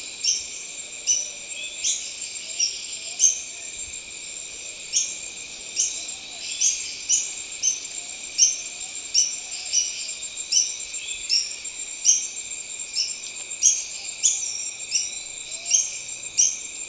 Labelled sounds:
Seven-colored Tanager (Tangara fastuosa)
- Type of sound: canto